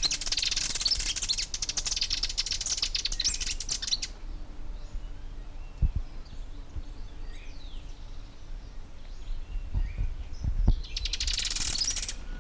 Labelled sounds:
Superciliaried Hemispingus (Thlypopsis superciliaris)